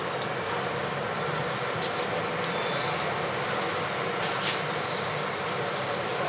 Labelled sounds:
Pallid Swift (Apus pallidus)
- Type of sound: flight call
- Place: Montpellier, Hérault, Occitanie, France
- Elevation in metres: 40
- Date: 2023-08-21 20:39